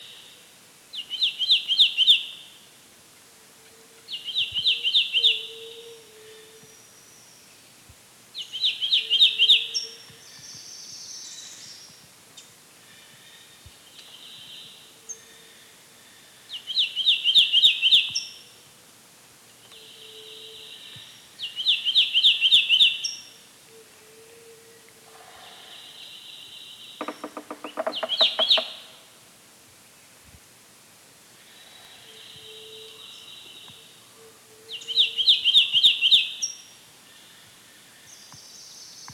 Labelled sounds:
Golden Vireo (Vireo hypochryseus)
- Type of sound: song
- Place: Barranca el Choncho, Jalisco, Mexico
- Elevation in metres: 200
- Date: 2002-03-29 09:30
- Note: ID certainty 100%. (Archiv. tape 143 side B track 37 seq. A)